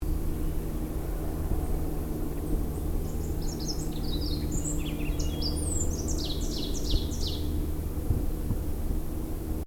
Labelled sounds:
Ovenbird (Seiurus aurocapilla)
- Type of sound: call
- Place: Wood Buffalo (near Fort McMurray), Division No. 16, Alberta, Canada
- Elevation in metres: 260
- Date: 2015-06-27 22:00
- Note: Looking for a confirmation on a Winter Wren followed immediately by an Ovenbird